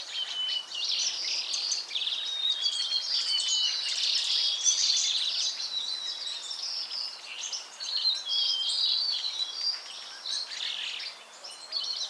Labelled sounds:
White-crowned Sparrow (Zonotrichia leucophrys)
- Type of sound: song